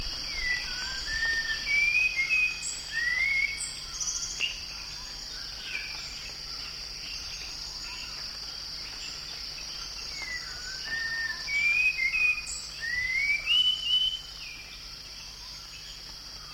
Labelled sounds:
Spot-winged Thrush (Geokichla spiloptera)
- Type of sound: song
- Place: Sinharaja, Sri Lanka
- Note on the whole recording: Previously published on AVoCet as AV5725. Certainty: 100%. ID determined by: more of the same, also believed to be Spotted-winged Thrush; distinctive in range. GPS: Estimate from Google Earth. Recorded May 2-5, 1997